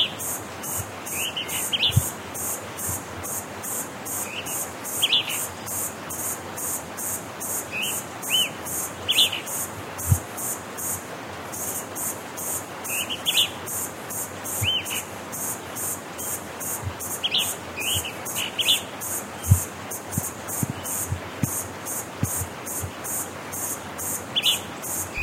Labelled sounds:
Chilean Elaenia (Elaenia chilensis)
- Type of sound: song